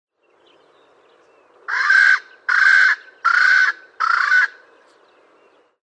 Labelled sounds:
Swainson's Spurfowl (Pternistis swainsonii)
- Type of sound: call
- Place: Polokwane Game Reserve, Polokwane, Limpopo, South Africa
- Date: 2013-02-04 08:00